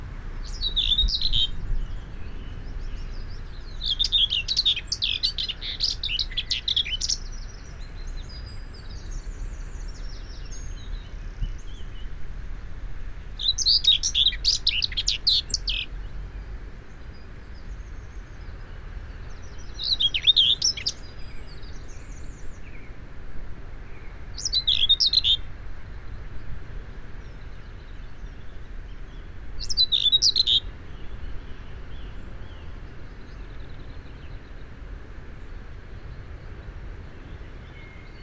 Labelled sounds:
Common Whitethroat (Curruca communis)
- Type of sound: imitation, song
- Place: Ireland (near Courtown), Wexford, County Wexford, Ireland
- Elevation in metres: 10
- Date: 2021-05-26 13:00